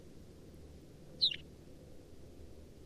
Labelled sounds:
Lapland Longspur (Calcarius lapponicus)
- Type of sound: 'chewlup' call
- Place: Pawnee National Grassland, Colorado, United States
- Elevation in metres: 1500
- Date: 2007-11-19 09:00